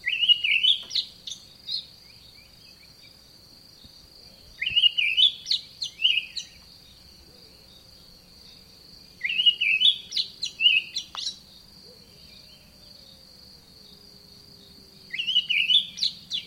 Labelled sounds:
Olive Thrush (Turdus olivaceus)
- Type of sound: song